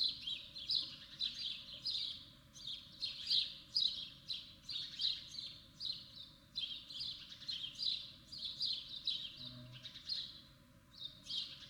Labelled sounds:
House Sparrow (Passer domesticus)